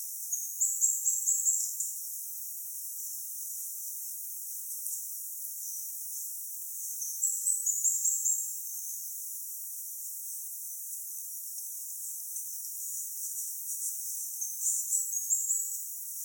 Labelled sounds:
Plain Flowerpecker (Dicaeum minullum)